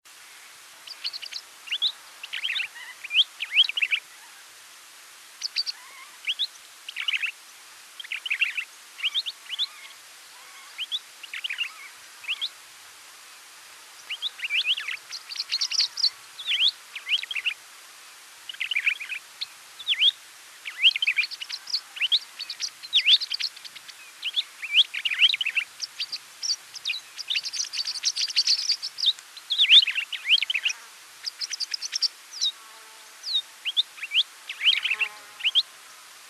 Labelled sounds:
Tawny-headed Swallow (Alopochelidon fucata)
- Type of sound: call, song
- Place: Parque Nacional das Emas, Mineiros, Goiás, Brazil
- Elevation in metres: 830
- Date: 2007-07-04 9:21